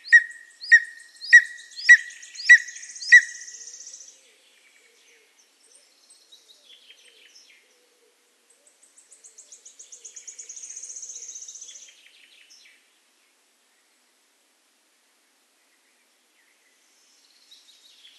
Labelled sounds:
Greater Spotted Eagle (Clanga clanga)
- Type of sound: call